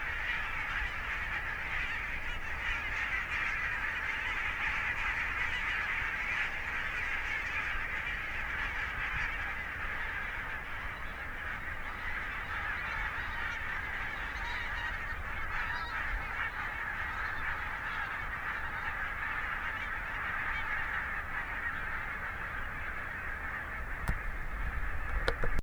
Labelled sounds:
Barnacle Goose (Branta leucopsis)
- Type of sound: flight call